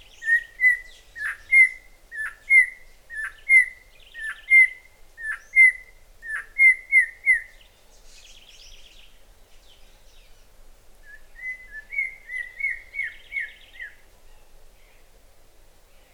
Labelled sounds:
White-browed Antpitta (Hylopezus ochroleucus)
- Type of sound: song